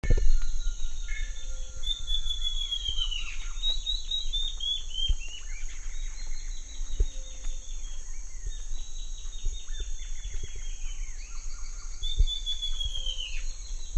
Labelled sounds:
Southern Chestnut-tailed Antbird (Sciaphylax hemimelaena)
- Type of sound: song
- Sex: female, male
- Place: Itaituba, Para, Brazil
- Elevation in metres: 180
- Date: 2011-12-03 12:30